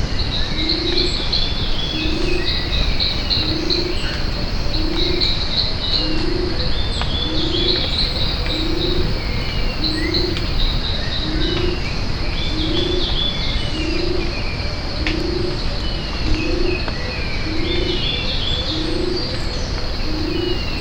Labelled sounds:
Cream-breasted Fruit Dove (Ptilinopus merrilli)
- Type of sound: song